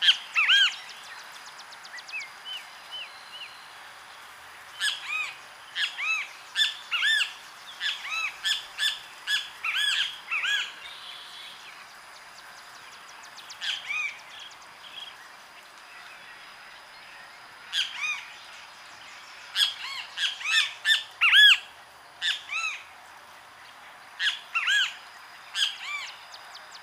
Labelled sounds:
Great Kiskadee (Pitangus sulphuratus)